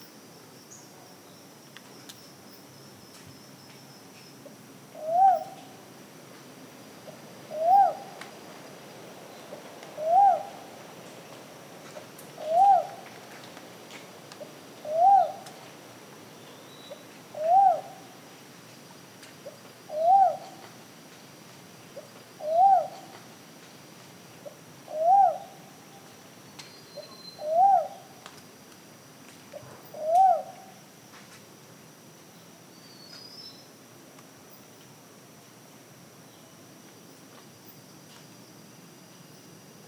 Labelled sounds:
Sultan's Cuckoo-Dove (Macropygia doreya)
- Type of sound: song